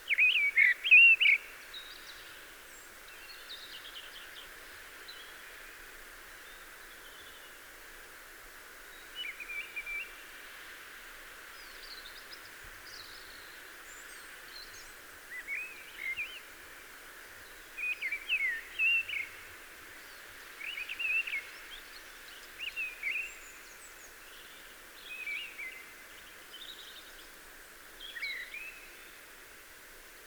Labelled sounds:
Mistle Thrush (Turdus viscivorus)
- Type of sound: song